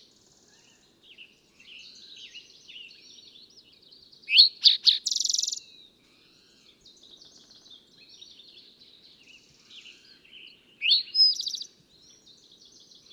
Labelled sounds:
Spotted Towhee (Pipilo maculatus)
- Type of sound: song